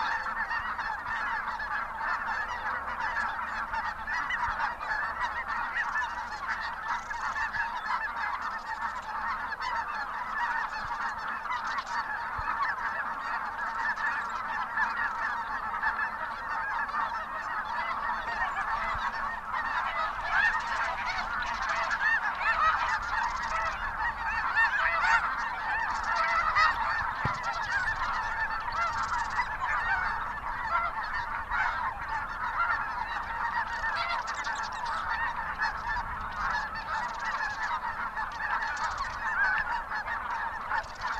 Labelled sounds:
Ross's Goose (Anser rossii)
- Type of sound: call